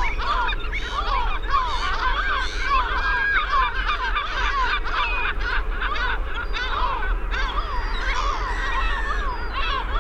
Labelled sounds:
Black-headed Gull (Chroicocephalus ridibundus)
- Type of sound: call